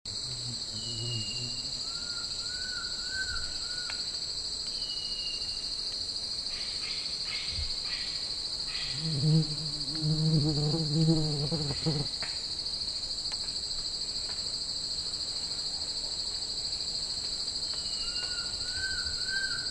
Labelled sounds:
Fasciated Antshrike (Cymbilaimus lineatus)
- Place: PNN Chiribiquete, cuñaré, Colombia
- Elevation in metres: 350
- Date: 2000-01-11